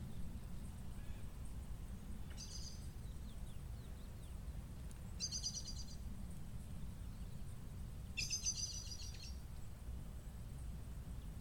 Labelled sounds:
Common Blackbird (Turdus merula)
- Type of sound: flight call
- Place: Alt Camp (near El Pla de Santa Maria), Tarragona, Catalunya, Spain
- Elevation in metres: 320
- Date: 2020-09-16 07:30